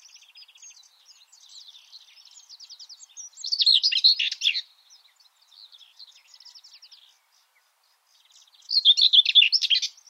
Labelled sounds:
Common Whitethroat (Curruca communis)
- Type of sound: song